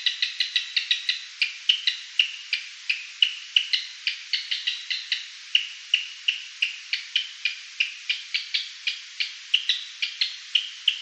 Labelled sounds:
Black-backed Woodpecker (Picoides arcticus)